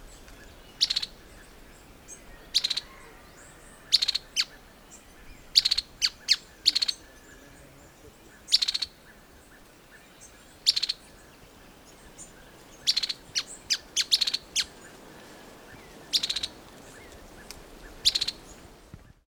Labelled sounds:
White-throated Tyrannulet (Mecocerculus leucophrys)
- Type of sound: song